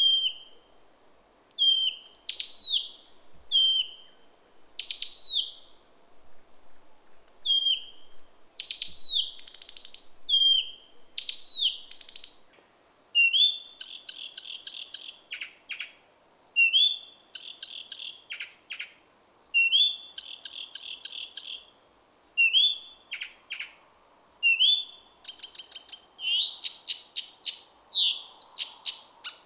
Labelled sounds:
Blyth's Reed Warbler (Acrocephalus dumetorum)